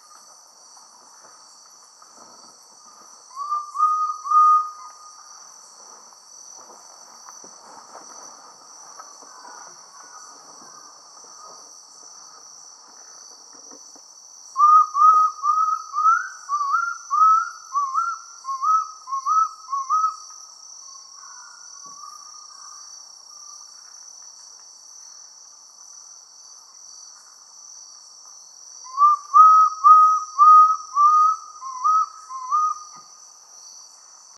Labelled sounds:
Oriental Bay Owl (Phodilus badius)
- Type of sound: song